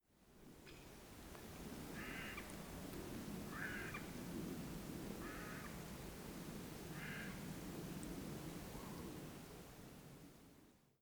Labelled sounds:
Eurasian Jay (Garrulus glandarius)
- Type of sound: call
- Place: Naturpark Stromberg-Heuchelberg, Baden-Württemberg, Germany
- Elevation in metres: 280
- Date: 2017-01-28 14:00